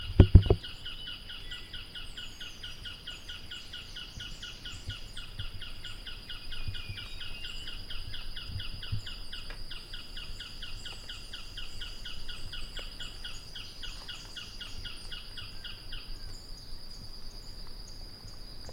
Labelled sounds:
El Oro Tapaculo (Scytalopus robbinsi)
- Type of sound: song
- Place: Corona de Oro Road, Molleturo, Cuenca, Azuay, Ecuador
- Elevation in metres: 1100
- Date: 2020-02-13 08:21